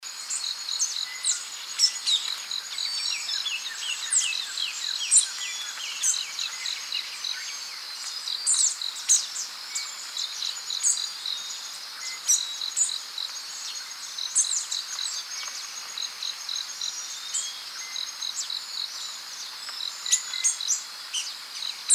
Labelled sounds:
Cinnamon Ibon (Hypocryptadius cinnamomeus)
- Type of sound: call, song
- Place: New Bataan, Compostela Valley, Davao Region, Philippines
- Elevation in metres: 1200
- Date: 2020-02-15 06:09